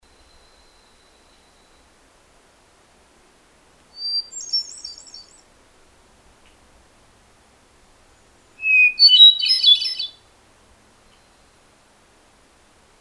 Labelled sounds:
Hermit Thrush (Catharus guttatus)
- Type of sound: song
- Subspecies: faxoni
- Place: Noland Divide Trail, Great Smoky Mountains National Park, Tennessee, United States
- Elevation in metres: 1700
- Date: 2013-06-10 10:00
- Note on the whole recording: First bird seen along this trail. Same bird as XC138239